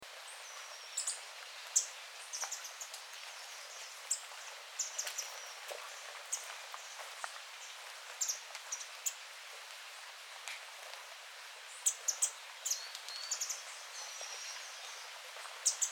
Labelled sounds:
Handsome Flycatcher (Nephelomyias pulcher)
- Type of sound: call
- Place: Near El Cairo, Choco, Colombia
- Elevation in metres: 2100
- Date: 2008-02-15 07:05